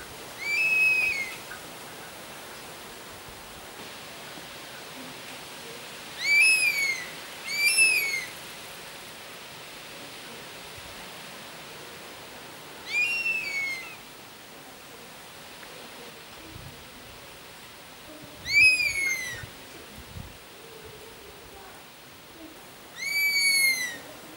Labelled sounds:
European Honey Buzzard (Pernis apivorus)
- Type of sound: call